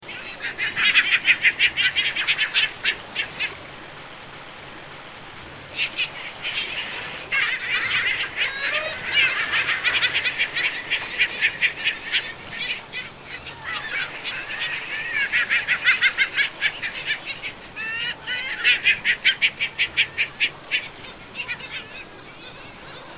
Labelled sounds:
Heermann's Gull (Larus heermanni)
- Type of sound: call
- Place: Tokeland, Pacific Co., Washington, United States
- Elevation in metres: 0
- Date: 2012-09-09 11:00
- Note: natural vocalizations; calls from a few in a large flock perched on an old dock. I believe that the series of calls that start at 17.5 is what passes as long call in this species